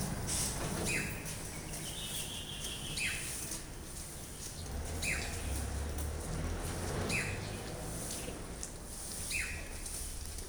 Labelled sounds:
Masked Laughingthrush (Pterorhinus perspicillatus)
- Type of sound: call
- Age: adult
- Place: Xia Men Shi, Fu Jian Sheng, China
- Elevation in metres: 40
- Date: 2023-04-26 06:56